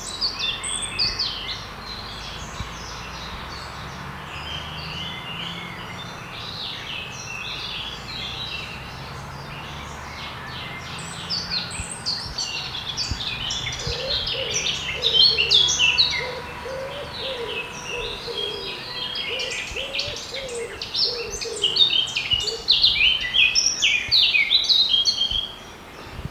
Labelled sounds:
Eurasian Blackcap (Sylvia atricapilla)
- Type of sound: song